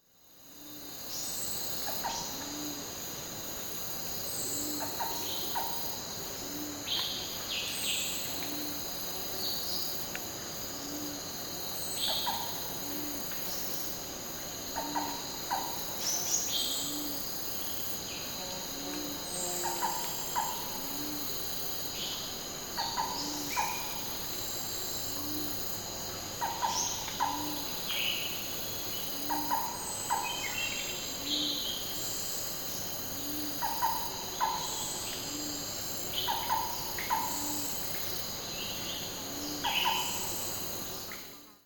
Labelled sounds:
Red-throated Barbet (Psilopogon mystacophanos)
- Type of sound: call
- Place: Kubah National Park, near Kuching, Sarawak, Malaysia
- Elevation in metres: 300
- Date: 2011-10-13 09:00